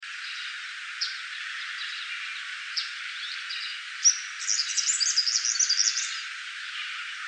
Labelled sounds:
Northern Double-collared Sunbird (Cinnyris reichenowi)
- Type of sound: song
- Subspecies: reichenowi
- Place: Saimo Hills View Resort, Tugen Hills, Kenya
- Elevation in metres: 1950
- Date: 2014-11-09 07:00